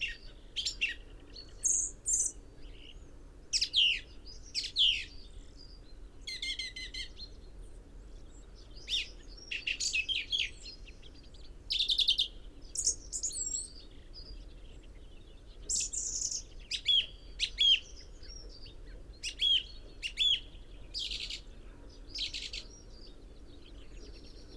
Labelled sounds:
Song Thrush (Turdus philomelos)
- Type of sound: song